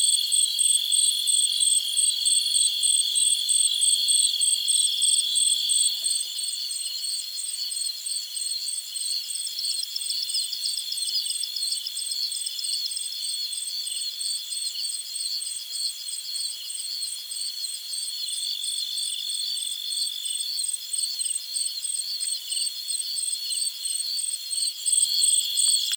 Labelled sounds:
Standard-winged Nightjar (Caprimulgus longipennis)